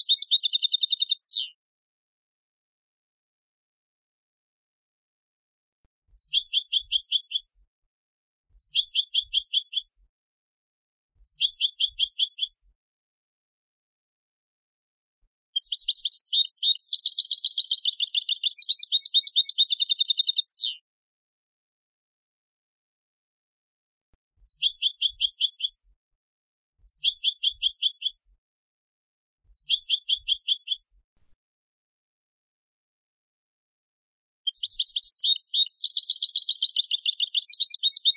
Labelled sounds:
European Goldfinch (Carduelis carduelis)
- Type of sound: song